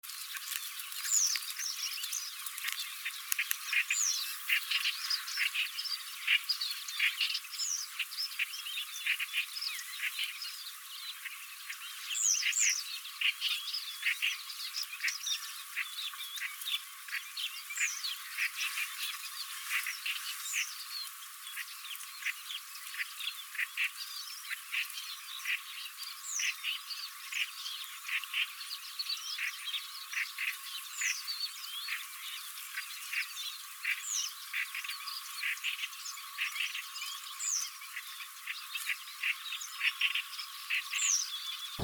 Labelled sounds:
Clamorous Reed Warbler (Acrocephalus stentoreus)
- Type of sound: song
- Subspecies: brunnescens
- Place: Karaulbazar District, Bukhara Province, Uzbekistan
- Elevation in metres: 220
- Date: 2014-05-08 06:30